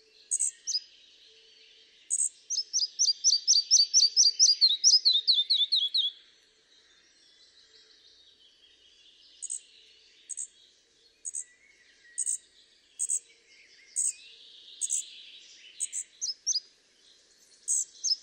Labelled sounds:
Red-breasted Flycatcher (Ficedula parva)
- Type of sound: song